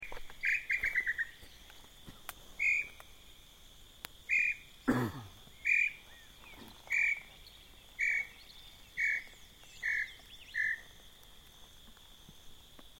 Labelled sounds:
Tataupa Tinamou (Crypturellus tataupa)
- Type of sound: song
- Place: Tamborapa, Cajamarca, Peru
- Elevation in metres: 700
- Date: 2008-11-04 10:45